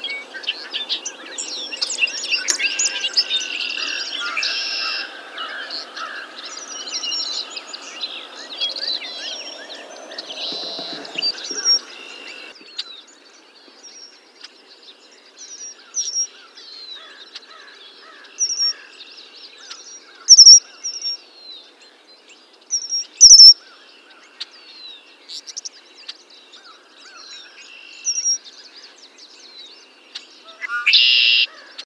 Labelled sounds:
Bobolink (Dolichonyx oryzivorus)
- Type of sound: song